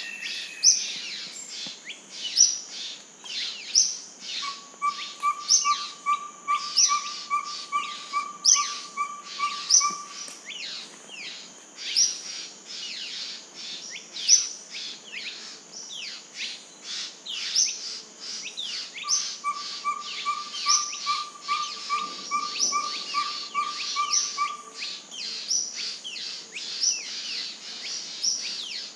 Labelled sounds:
Ferruginous Pygmy Owl (Glaucidium brasilianum)
- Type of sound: song